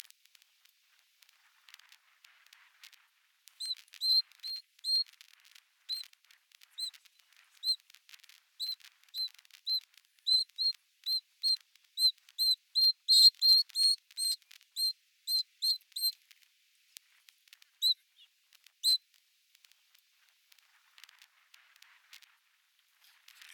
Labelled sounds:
Galapagos Mockingbird (Mimus parvulus)
- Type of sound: begging call
- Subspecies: bauri
- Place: Isla Santa María (Floreana) (Cab. en Pto. Velasco Ibarra), San Cristobal, Islas Galápagos, Ecuador
- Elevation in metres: 50
- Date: 2023-06-19 09:30